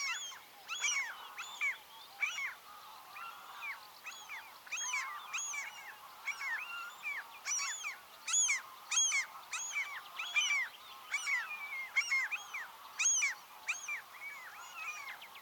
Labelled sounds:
Common Gull (Larus canus)
- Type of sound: alarm call